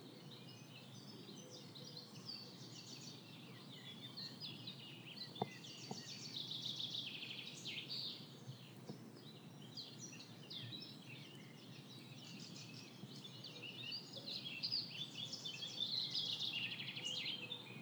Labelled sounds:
Eurasian Blackcap (Sylvia atricapilla)